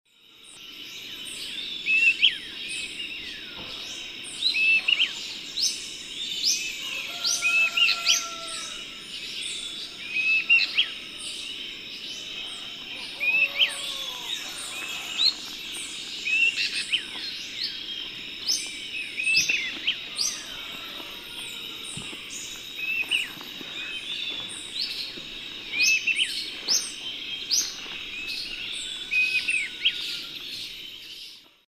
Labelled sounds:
Yellow-crowned Tyrannulet (Tyrannulus elatus)
- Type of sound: dawn song
- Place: Napo: Archidona, Ecuador
- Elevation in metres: 600